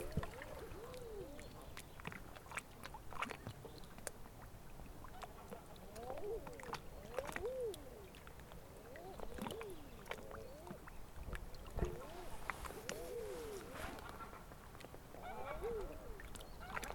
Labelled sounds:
Common Eider (Somateria mollissima)
- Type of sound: call
- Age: adult
- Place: Isle of Rum, Scotland, United Kingdom
- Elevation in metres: 0
- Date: 2021-03-18 09:45
- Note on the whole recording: Flock of 23 birds males and females displaying